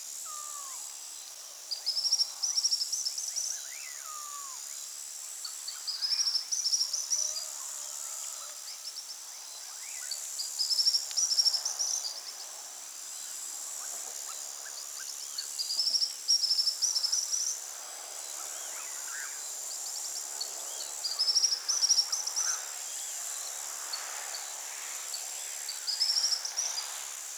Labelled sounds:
Tropical Kingbird (Tyrannus melancholicus)
- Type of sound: dawn song